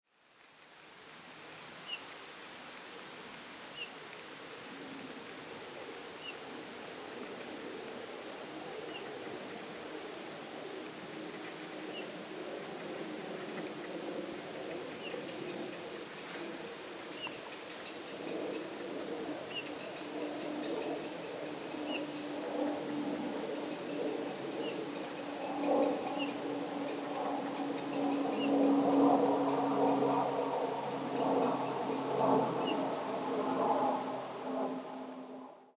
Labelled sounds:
Eurasian Bullfinch (Pyrrhula pyrrhula)
- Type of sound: call
- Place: Naturpark Stromberg-Heuchelberg, Baden-Württemberg, Germany
- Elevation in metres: 380
- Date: 2015-10-13
- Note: Late afternoon in mixed forest